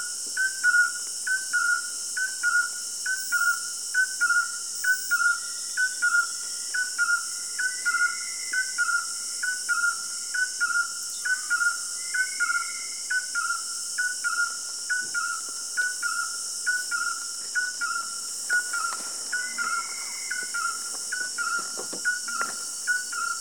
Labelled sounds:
Chestnut-headed Crake (Rufirallus castaneiceps)
- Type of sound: song